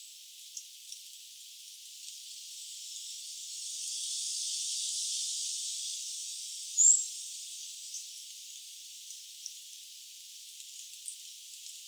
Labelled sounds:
Goldcrest (Regulus regulus)
- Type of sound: call